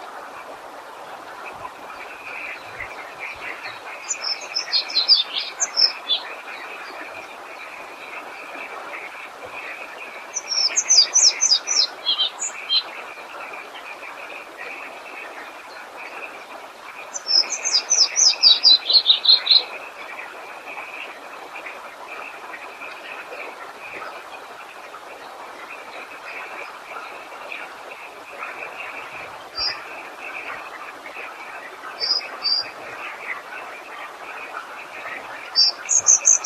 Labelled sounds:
Semicollared Flycatcher (Ficedula semitorquata)